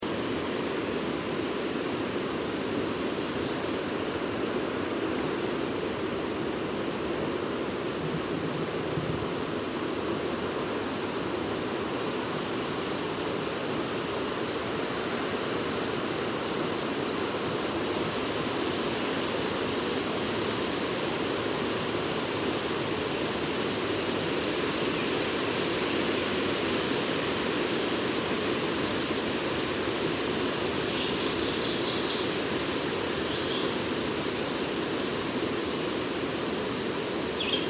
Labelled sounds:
Blackburnian Warbler (Setophaga fusca)
- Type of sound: call, song
- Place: Caroline (near Brooktondale), Tompkins County, New York, United States
- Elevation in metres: 550
- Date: 2019-06-11 10:00
- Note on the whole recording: Bird Seen